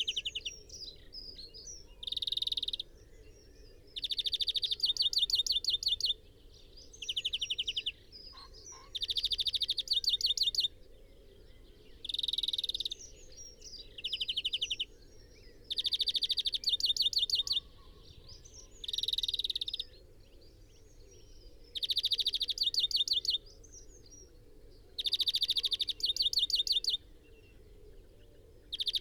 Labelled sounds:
European Greenfinch (Chloris chloris)
- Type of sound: song